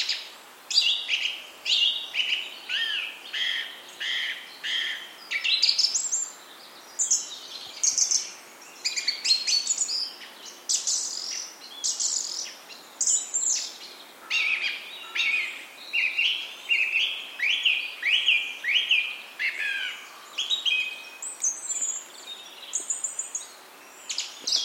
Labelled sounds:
Song Thrush (Turdus philomelos)
- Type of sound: song